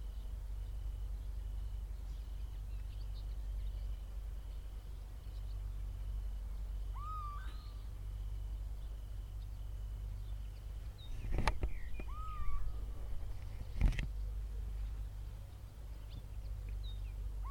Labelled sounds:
Little Owl (Athene noctua)
- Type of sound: call